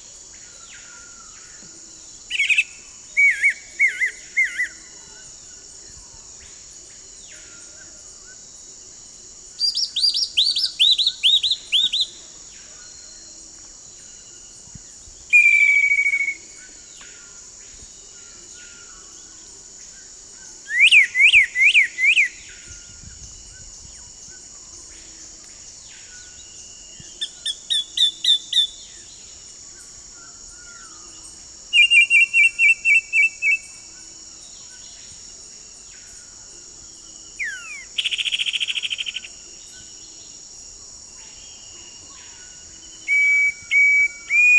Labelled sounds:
Lawrence's Thrush (Turdus lawrencii)
- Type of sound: song